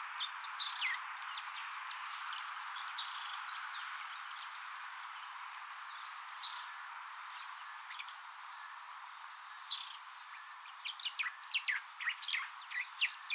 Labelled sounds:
White-browed Sparrow-Weaver (Plocepasser mahali)
- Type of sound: call